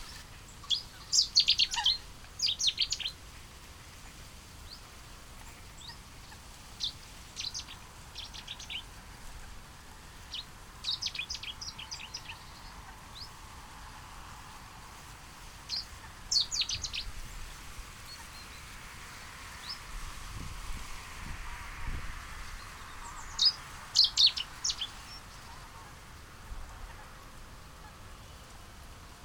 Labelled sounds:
Cetti's Warbler (Cettia cetti)
- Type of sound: song
- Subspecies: cetti
- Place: Montfoort, Lopik, Utrecht, Netherlands
- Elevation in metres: 0
- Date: 2019-10-05 11:18